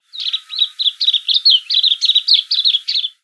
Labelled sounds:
Orange River White-eye (Zosterops pallidus)
- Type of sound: call
- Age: adult
- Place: City of Matlosana (near Orkney), Southern DC, North West, South Africa
- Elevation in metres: 1300
- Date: 2020-11-15 16:00
- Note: Calling from small stand of thorn trees